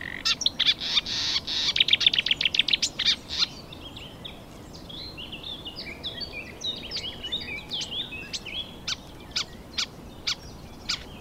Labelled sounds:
Marsh Warbler (Acrocephalus palustris)
- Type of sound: song